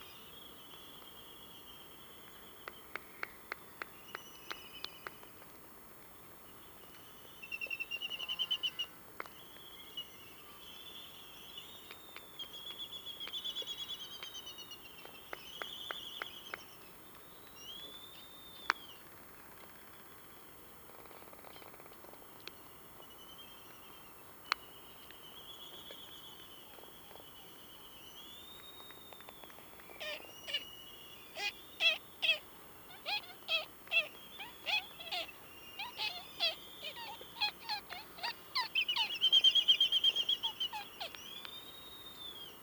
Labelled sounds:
Laysan Albatross (Phoebastria immutabilis)
- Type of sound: call